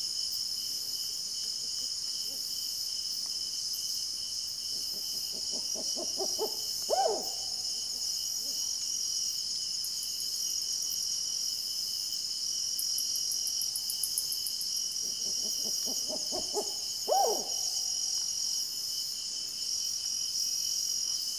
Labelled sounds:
Black-banded Owl (Strix huhula)
- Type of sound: duet